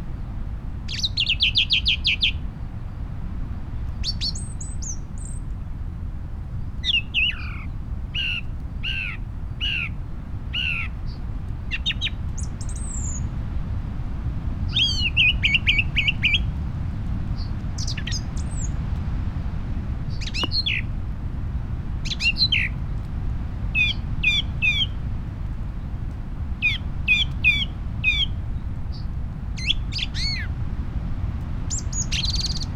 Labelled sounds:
Song Thrush (Turdus philomelos)
- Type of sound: song